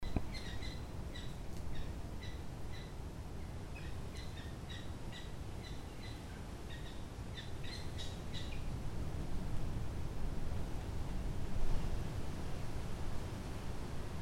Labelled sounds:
Chattering Kingfisher (Todiramphus tutus)
- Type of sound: call
- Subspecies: tutus
- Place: Leeward Islands, France
- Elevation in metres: 220
- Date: 2018-10-04 12:30
- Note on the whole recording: Two birds calling near the nest